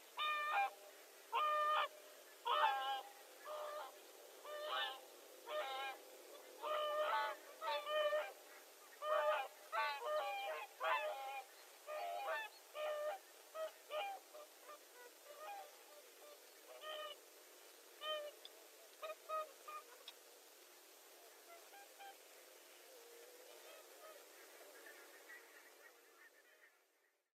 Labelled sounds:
Whooper Swan (Cygnus cygnus)
- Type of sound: flight call